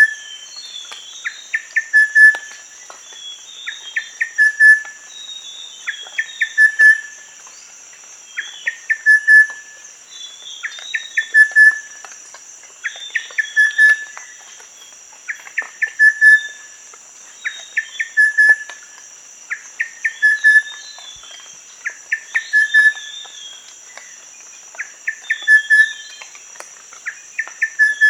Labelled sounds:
Rufous-winged Illadopsis (Illadopsis rufescens)
- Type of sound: song